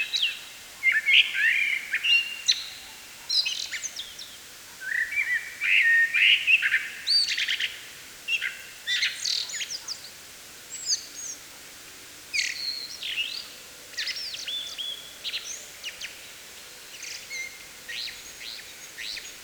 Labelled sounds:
Song Thrush (Turdus philomelos)
- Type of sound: song